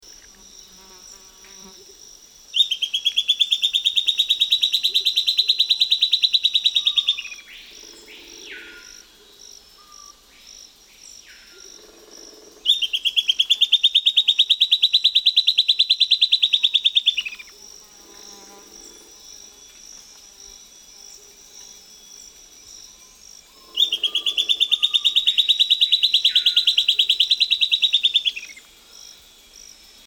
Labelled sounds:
Silvered Antbird (Sclateria naevia)
- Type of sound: song
- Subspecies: argentata
- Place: Federico Roman, Pando Department, Bolivia
- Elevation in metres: 160
- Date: 2018-08-03 09:25